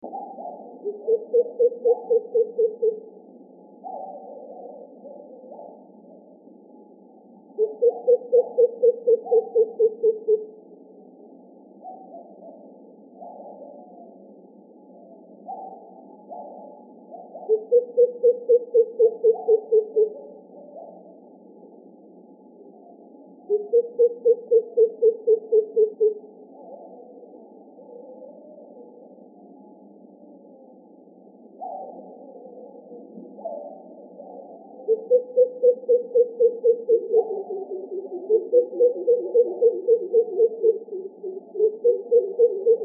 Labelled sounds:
Greater Coucal (Centropus sinensis)
- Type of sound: call, song
- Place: Aldona, North Goa, Goa, India
- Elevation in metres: 0
- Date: 2012-04-25 07:32